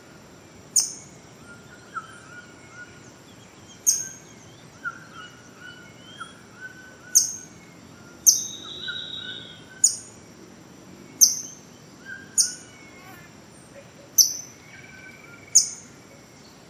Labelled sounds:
Painted Tody-Flycatcher (Todirostrum pictum)
- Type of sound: song
- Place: Manaus, Amazonas, Brazil
- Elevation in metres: 110
- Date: 2019-07-30 8:42